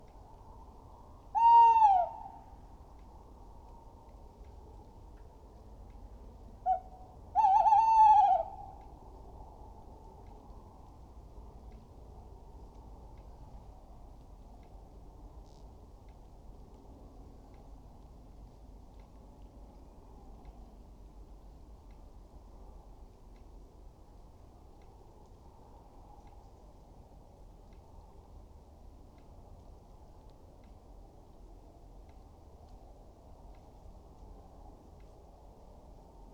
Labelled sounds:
Tawny Owl (Strix aluco)
- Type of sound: alarm call, flight call, song
- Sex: female, male
- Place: Eka, Trögden, Uppland, Sweden
- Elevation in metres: 0
- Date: 2022-05-14 23:17
- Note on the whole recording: The couple was very upset and flew past just a few metres from me. Juveniles in the vicinity probably the cause